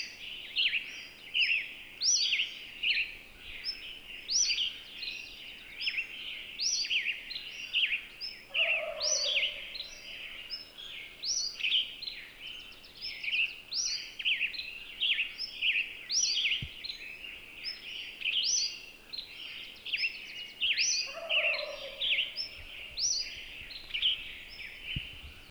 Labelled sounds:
Cordilleran Flycatcher (Empidonax occidentalis)
- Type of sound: dawn song